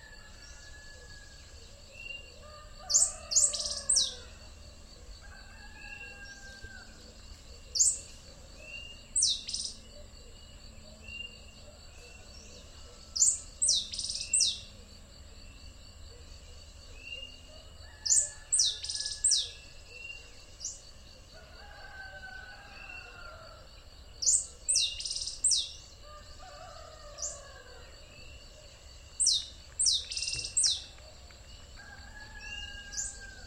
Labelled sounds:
Black-chested Sparrow (Peucaea humeralis)
- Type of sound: song